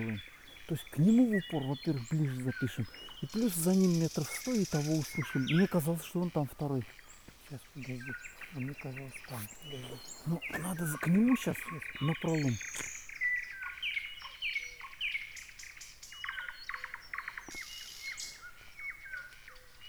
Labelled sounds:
Thrush Nightingale (Luscinia luscinia)
- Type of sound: song